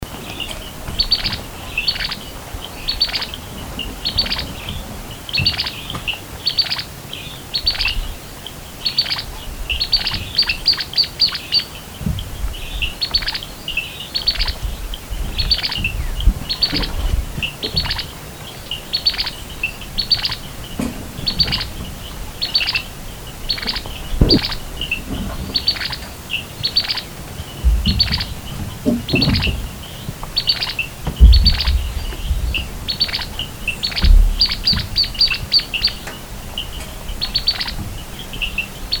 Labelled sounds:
White-throated Tyrannulet (Mecocerculus leucophrys)
- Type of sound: dawn song
- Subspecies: rufomarginatus
- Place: Loja: Acacana, Ecuador
- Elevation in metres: 3250
- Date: 2023-10-31 05:54
- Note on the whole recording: Stunted humid forest